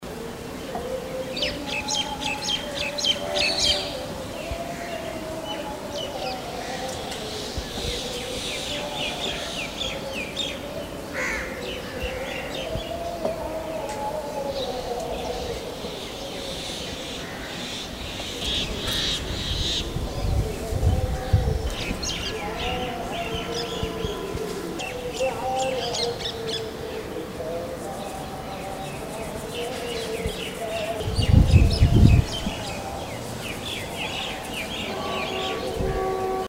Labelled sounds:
Common Myna (Acridotheres tristis)
- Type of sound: call, song
- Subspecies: tristis
- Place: The Estate, Sultanpur, Delhi, India
- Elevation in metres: 200
- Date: 2011-02-28
- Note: As the name implies these were common all around India